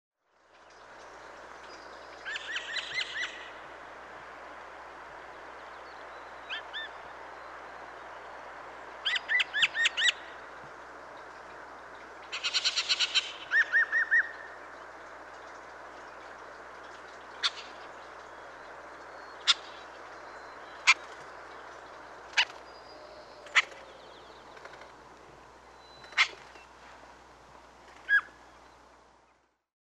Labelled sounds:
Canada Jay (Perisoreus canadensis)
- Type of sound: call
- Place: Healy, Denali, Alaska, United States
- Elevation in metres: 420
- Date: 2016-06-07 05:00